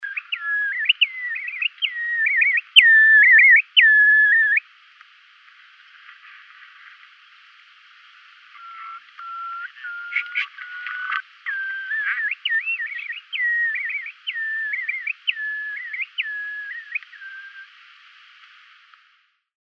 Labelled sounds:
Bristle-thighed Curlew (Numenius tahitiensis)
- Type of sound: song
- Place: Coffee Dome, Kougarok Road, Nome Census Area, Alaska, United States
- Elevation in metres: 170
- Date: 2016-05-31 12:00